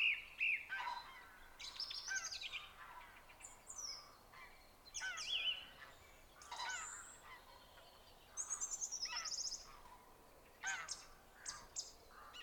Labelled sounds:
Song Thrush (Turdus philomelos)